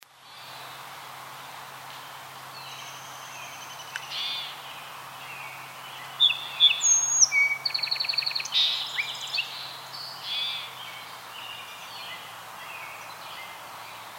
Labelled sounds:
Song Sparrow (Melospiza melodia)
- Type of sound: song
- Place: Oaks Bottom NWR, Portland, Multnomah County, Oregon, United States
- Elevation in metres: 0
- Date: 2018-04-25 12:28